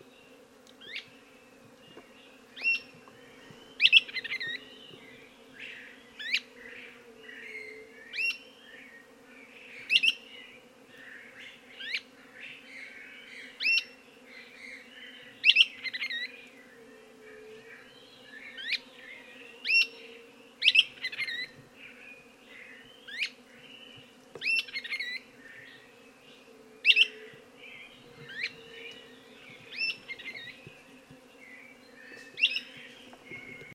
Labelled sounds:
Nutting's Flycatcher (Myiarchus nuttingi)
- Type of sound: dawn song